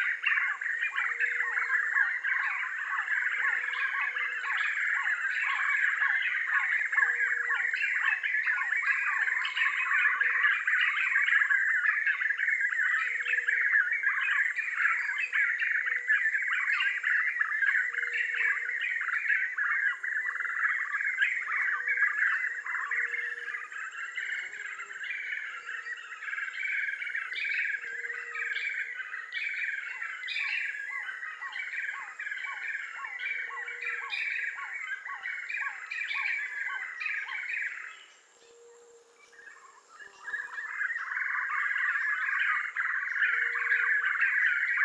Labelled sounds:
Black-fronted Nunbird (Monasa nigrifrons)